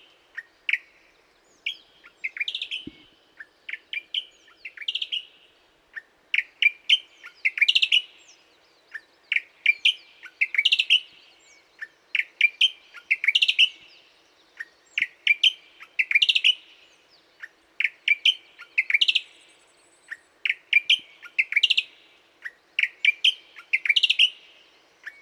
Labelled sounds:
Gray's Grasshopper Warbler (Helopsaltes fasciolatus)
- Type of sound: song